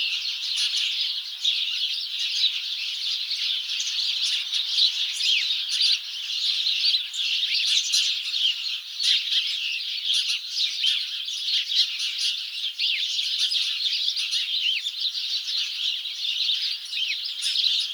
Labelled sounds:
House Sparrow (Passer domesticus)